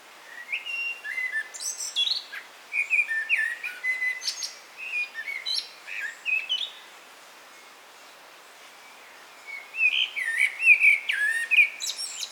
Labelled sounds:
Common Blackbird (Turdus merula)
- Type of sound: song